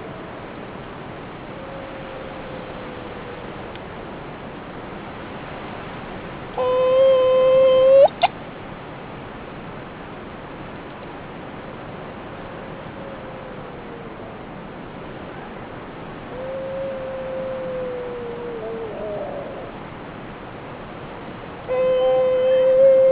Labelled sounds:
Magenta Petrel (Pterodroma magentae)
- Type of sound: call